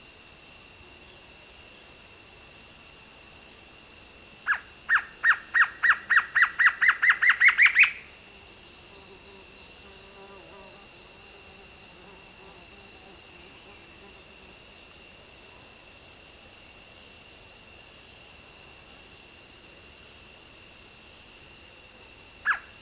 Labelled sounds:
Black-crested Antshrike (Sakesphorus canadensis)
- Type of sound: Song